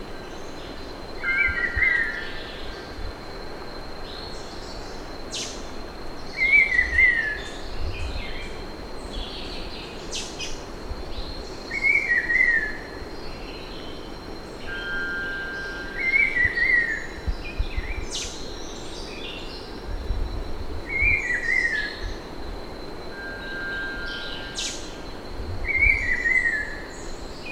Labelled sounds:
Slate-colored Grosbeak (Saltator grossus)
- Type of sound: song
- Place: Caracaraí, Roraima, Brazil
- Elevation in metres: 700
- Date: 2016-02-03 07:30